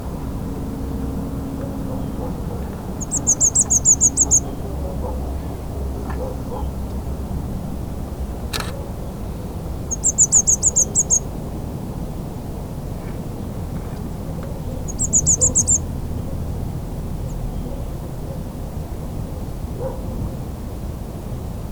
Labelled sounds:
Cinereous Conebill (Conirostrum cinereum)
- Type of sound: song
- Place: Putre, CH, Chile
- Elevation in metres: 3550
- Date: 2005-09-12 06:48
- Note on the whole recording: Habitat: edge of fields in scrub above village. Weather: Clear, sunny. Perch height: 3m. Distance to observer: 12m. Id-ed by: Sight. Sex of main vocalizer: M?. Number vocalizing: 1